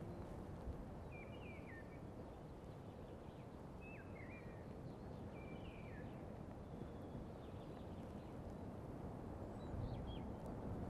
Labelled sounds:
Mistle Thrush (Turdus viscivorus)
- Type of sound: song
- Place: Myslivka, Dolyns'kyi district, Ivano-Frankivsk Oblast, Ukraine
- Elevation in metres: 1400
- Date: 2023-04-29 14:30